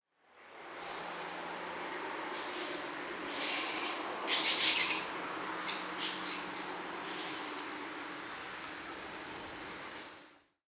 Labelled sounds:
Red-flanked Lorikeet (Hypocharmosyna placentis)
- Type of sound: flight call
- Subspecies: intensior
- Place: Weda, Central Halmahera, North Maluku, Indonesia
- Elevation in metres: 80
- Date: 2019-09-01 09:30